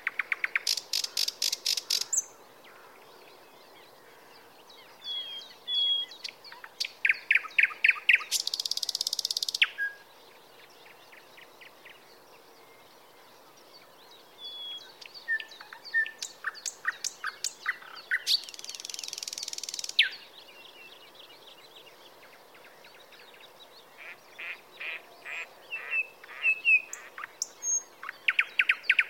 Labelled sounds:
Thrush Nightingale (Luscinia luscinia)
- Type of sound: song